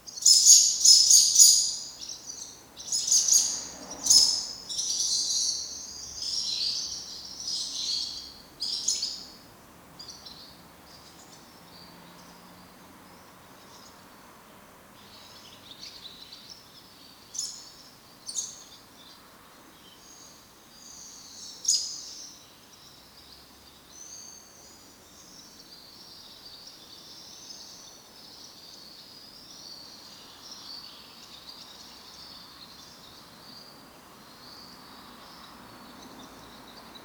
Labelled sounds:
Barn Swallow (Hirundo rustica)
- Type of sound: call, flight call
- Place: Santiago (near Tavira), Tavira, Faro, Portugal
- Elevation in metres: 30
- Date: 2020-07-11 07:54